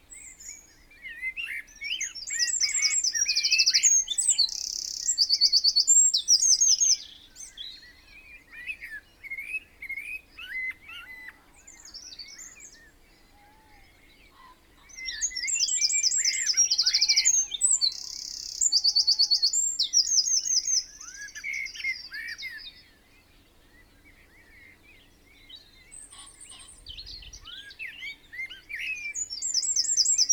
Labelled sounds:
Common Blackbird (Turdus merula)